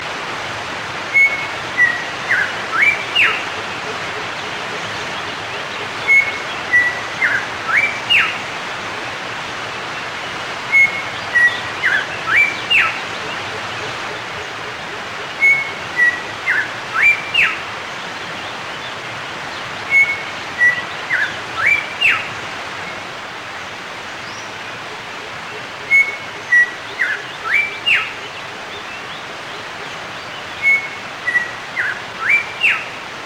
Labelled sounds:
Grey Whistler (Pachycephala simplex)
- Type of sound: song
- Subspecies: rufipennis
- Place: Kai Besar, in (Desar Wetla), Indonesia
- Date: 1998-03-24